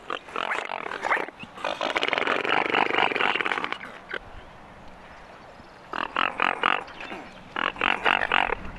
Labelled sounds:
Mute Swan (Cygnus olor)
- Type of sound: call
- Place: University Parks, Oxford, Oxfordshire, England, United Kingdom
- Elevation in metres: 60
- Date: 2021-01-21 14:34